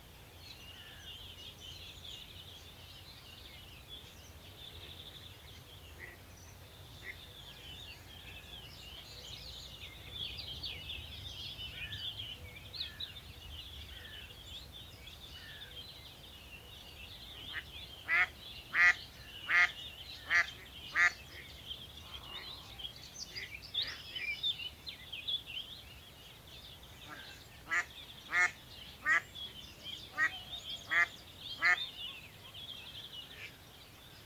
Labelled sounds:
Mallard (Anas platyrhynchos)
- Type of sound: call